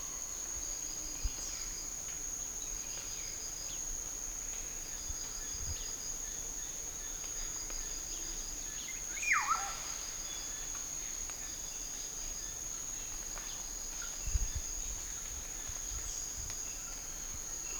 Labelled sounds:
Wetar Oriole (Oriolus finschi)
- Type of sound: song